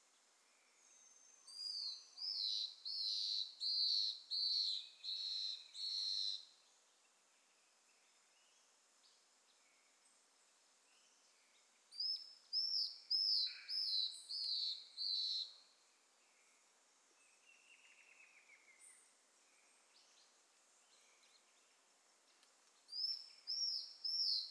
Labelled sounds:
Scaled Antbird (Drymophila squamata)
- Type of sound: song
- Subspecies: squamata
- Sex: male
- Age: adult
- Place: Tijuca National Park, Rio de Janeiro, RJ, Brazil
- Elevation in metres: 600
- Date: 2023-07-23